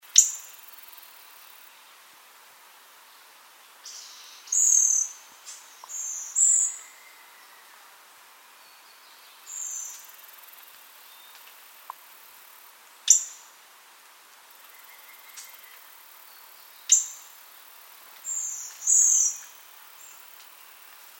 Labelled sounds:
Olive-green Tanager (Orthogonys chloricterus)
- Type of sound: call
- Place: Parque Estadual Intervales, SP, Brazil
- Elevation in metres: 850
- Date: 2005-05-20 11:00
- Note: Two different call types from at least three individuals